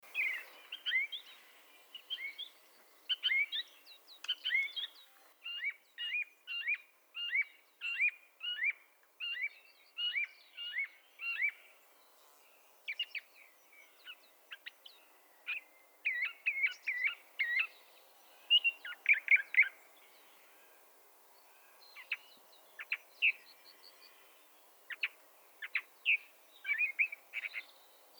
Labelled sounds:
Common Blackbird (Turdus merula)
- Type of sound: song
- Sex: male
- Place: Nes, Ringsaker, County of Hedmark, Norway
- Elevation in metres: 260
- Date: 2014-04-25 19:00